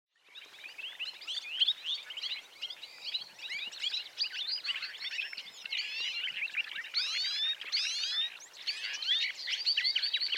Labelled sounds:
Black-headed Canary (Serinus alario)
- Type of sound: song
- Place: Akkerendam NR, Calvinia, Northern Cape, South Africa
- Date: 2017-09-22 10:00